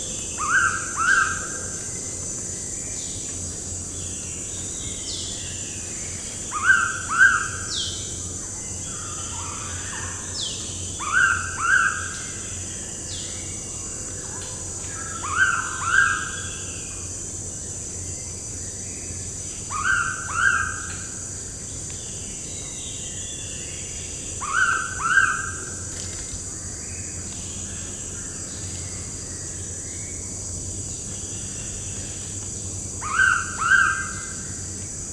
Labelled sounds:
Mangrove Pitta (Pitta megarhyncha)
- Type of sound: song
- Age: adult
- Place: Pulau Ubin, Singapore
- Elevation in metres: 0
- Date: 2021-03-14 08:30